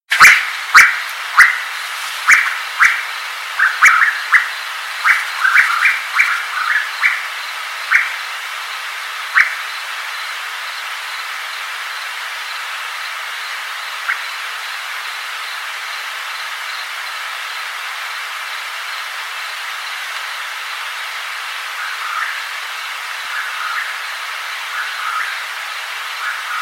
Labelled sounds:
Mexican Whip-poor-will (Antrostomus arizonae)
- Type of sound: call, song
- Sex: male
- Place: East Divide Trail mailbox camp on saddle between Paddy's River and High Creek, Galiuro Mountains, Graham County, Arizona, United States
- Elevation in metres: 2100
- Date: 2015-05-02 20:00
- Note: Amplification, low and high-pass filters used in Audacity. Territorial "pwip" calls during dispute between two to three males, followed by typical "purple rip" song